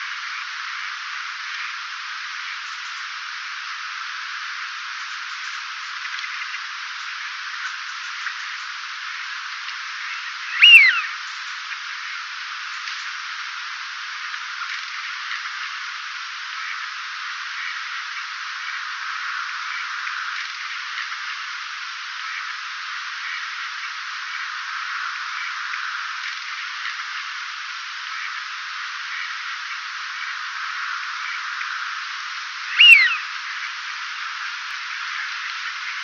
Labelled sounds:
Eurasian Wigeon (Mareca penelope)
- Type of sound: call